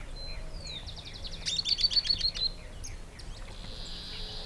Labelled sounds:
Southern Beardless Tyrannulet (Camptostoma obsoletum)
- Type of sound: song
- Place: Mina Clavero, Córdoba, Argentina
- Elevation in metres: 900
- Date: 2021-10-10 09:14